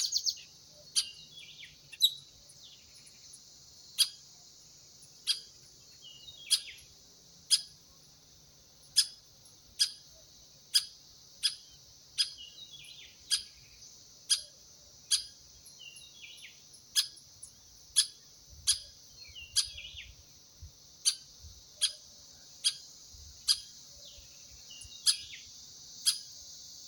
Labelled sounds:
Streaked Flycatcher (Myiodynastes maculatus)
- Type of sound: song